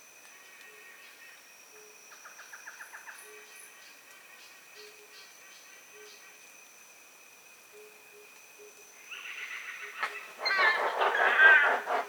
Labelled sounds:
Yellow-casqued Hornbill (Ceratogymna elata)